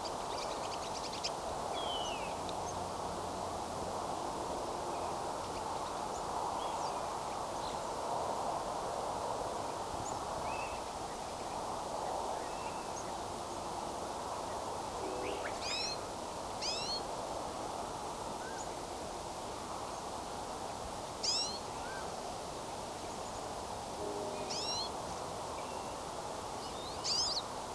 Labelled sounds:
Pine Siskin (Spinus pinus)
- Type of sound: call